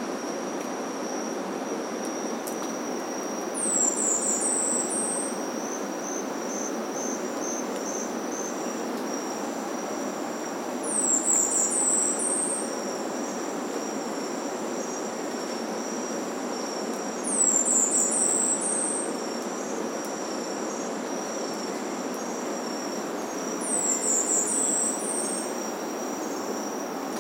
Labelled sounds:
Orange-billed Sparrow (Arremon aurantiirostris)
- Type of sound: song